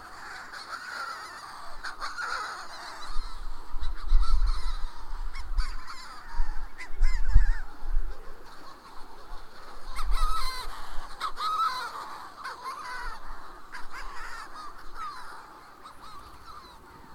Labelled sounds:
Manx Shearwater (Puffinus puffinus)